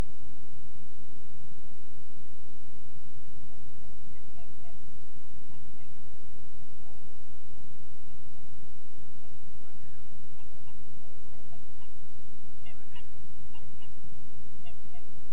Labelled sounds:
Whooper Swan (Cygnus cygnus)
- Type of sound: nocturnal flight call
- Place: Carne, Wexford, County Wexford, Ireland
- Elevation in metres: 0
- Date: 2022-12-07 02:00